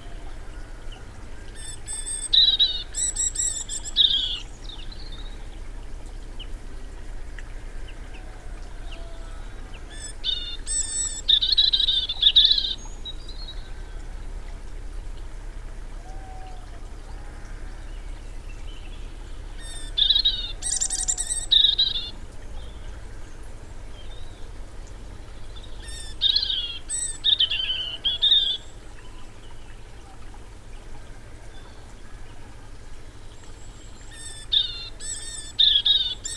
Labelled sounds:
European Robin (Erithacus rubecula)
- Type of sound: song